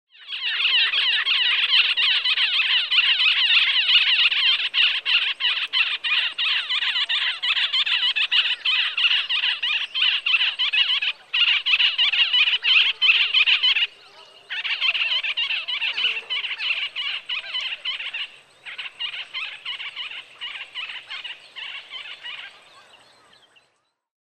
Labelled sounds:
Hartlaub's Babbler (Turdoides hartlaubii)
- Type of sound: call
- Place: Chiengi area, Luapula province, Zambia
- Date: 2016-09-19 17:30